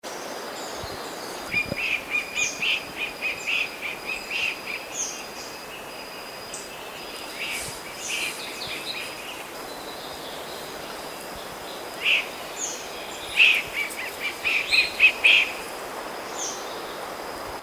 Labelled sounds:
Roadside Hawk (Rupornis magnirostris)
- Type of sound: song
- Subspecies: saturatus
- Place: Calilegua National Park, Jujuy, Argentina
- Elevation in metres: 800
- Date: 2009-03-13
- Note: Singing from the canopy in the trees above us near the river at the camp ground